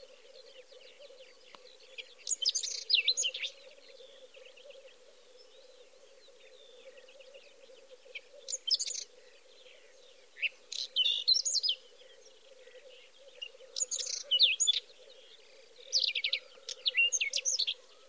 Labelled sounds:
Whinchat (Saxicola rubetra)
- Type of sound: song